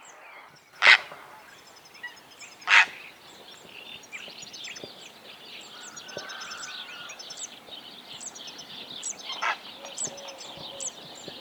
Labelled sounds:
Purple Heron (Ardea purpurea)
- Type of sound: call, flight call
- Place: Lansargues, Hérault, Occitanie, France
- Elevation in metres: 0
- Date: 2017-06-11 06:30